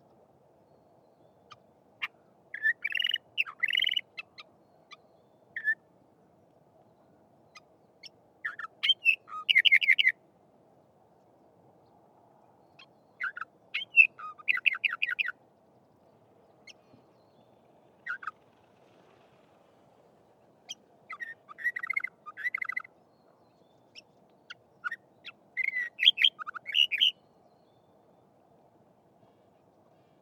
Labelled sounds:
Lesser Swamp Warbler (Acrocephalus gracilirostris)
- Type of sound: song